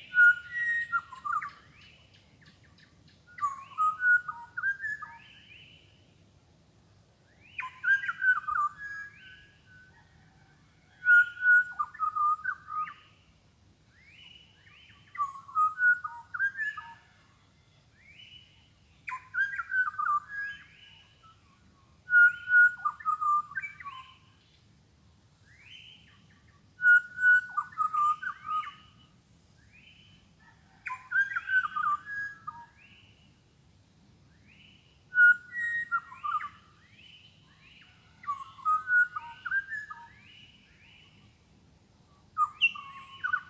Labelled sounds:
Pied Butcherbird (Cracticus nigrogularis)
- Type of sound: dawn song